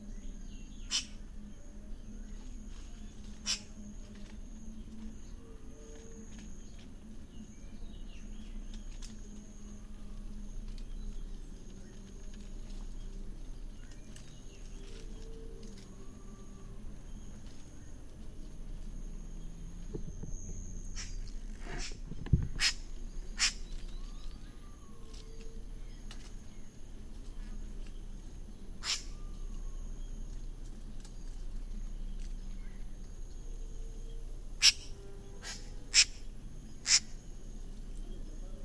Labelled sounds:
Band-backed Wren (Campylorhynchus zonatus)
- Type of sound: call
- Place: Ixhuatlan del Sureste, Veracruz, Mexico
- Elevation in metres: 30
- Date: 2015-08-01 09:30